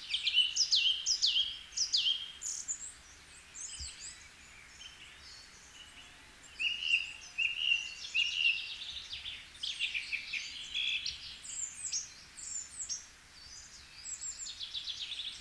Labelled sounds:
Song Thrush (Turdus philomelos)
- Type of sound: song